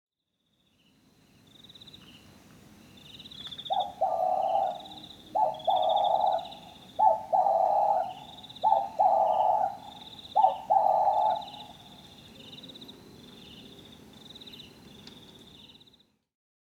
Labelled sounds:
Ring-necked Dove (Streptopelia capicola)
- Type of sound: song
- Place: Northern Tuli Game Reserve, Botswana
- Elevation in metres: 550
- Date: 2023-09-09 04:00